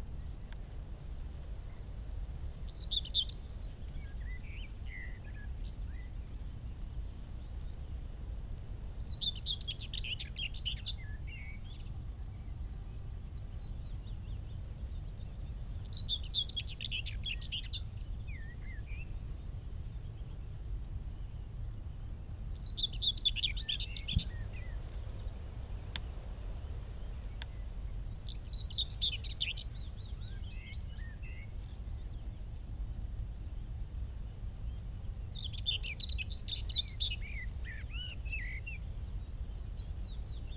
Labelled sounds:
Common Whitethroat (Curruca communis)